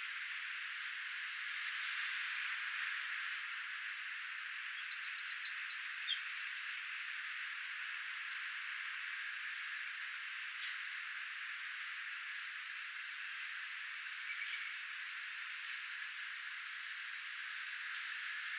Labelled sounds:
Eurasian Blue Tit (Cyanistes caeruleus)
- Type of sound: song